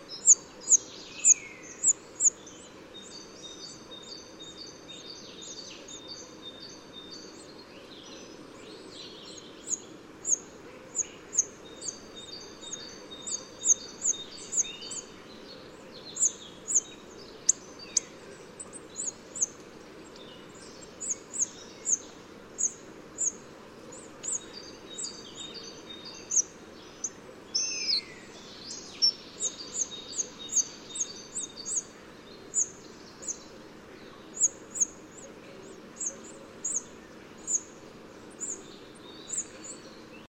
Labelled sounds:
Hawfinch (Coccothraustes coccothraustes)